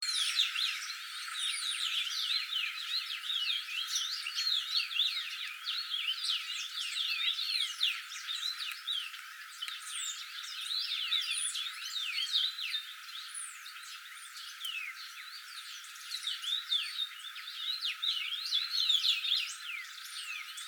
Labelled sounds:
Common Rosefinch (Carpodacus erythrinus)
- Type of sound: call, song
- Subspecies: ferghanensis
- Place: Tashkent, Tashkent Province, Uzbekistan
- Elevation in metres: 440
- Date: 2014-05-06 06:00